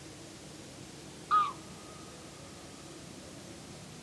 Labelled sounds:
Eurasian Bittern (Botaurus stellaris)
- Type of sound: nocturnal flight call
- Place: Province de Boulemane, Fès-Meknès, Morocco
- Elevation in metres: 950
- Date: 2021-10-10 03:20
- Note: Selection of the best call of XC679620